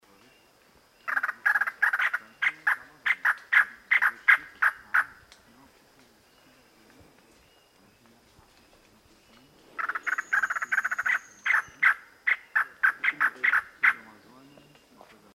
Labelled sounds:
Bananal Antbird (Cercomacra ferdinandi)
- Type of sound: song
- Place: Estação de Pesquisa do Canguçu - Pium - Tocantins State, Brazil
- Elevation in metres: 180
- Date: 2008-07-05